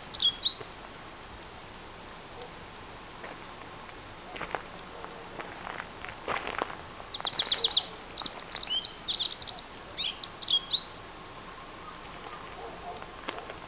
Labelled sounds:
Olive-backed Pipit (Anthus hodgsoni)
- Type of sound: song